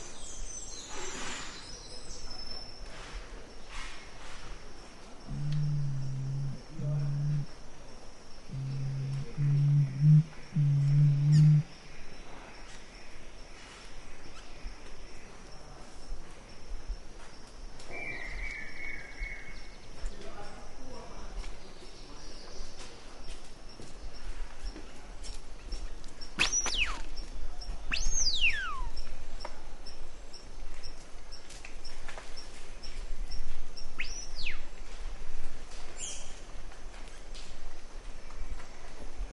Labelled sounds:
Bare-faced Curassow (Crax fasciolata)
- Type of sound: song